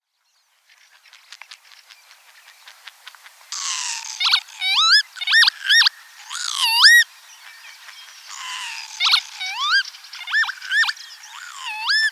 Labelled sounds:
Northern Lapwing (Vanellus vanellus)
- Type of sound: flight call, song
- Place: Järpen, Åre Municipality, Jämtlands län, Sweden
- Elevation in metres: 320
- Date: 2015-05-17 12:00
- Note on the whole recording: Flight display including the sound of flapping wings